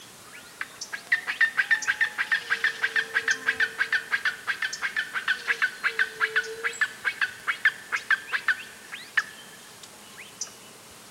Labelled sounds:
Rufous-bellied Chachalaca (Ortalis wagleri)
- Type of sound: call
- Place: Panuco road, Sinaloa, Mexico
- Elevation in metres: 600
- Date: 2002-04-04 10:00
- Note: ID certainty 100%. (Archiv. tape 146 side B track 7 seq. A)